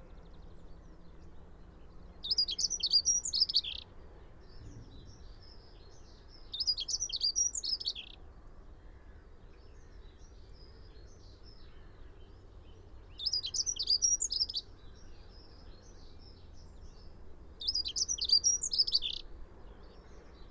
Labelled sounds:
Dunnock (Prunella modularis)
- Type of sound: song